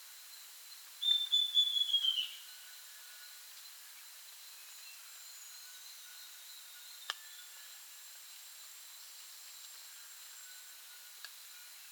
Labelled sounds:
Southern Chestnut-tailed Antbird (Sciaphylax hemimelaena)